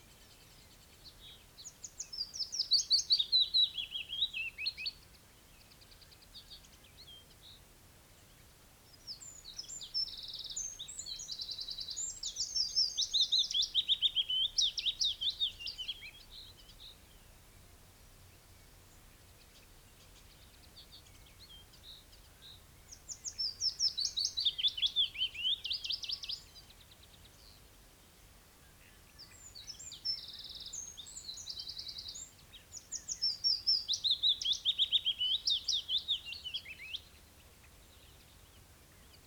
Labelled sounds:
Willow Warbler (Phylloscopus trochilus)
- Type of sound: song